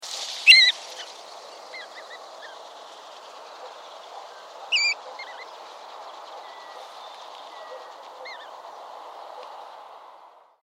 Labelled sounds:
European Golden Plover (Pluvialis apricaria)
- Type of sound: flight call
- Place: Vao dos Bois, A Pereira, Santa Comba, Galicia, Spain
- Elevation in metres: 300
- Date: 2022-01-30 10:30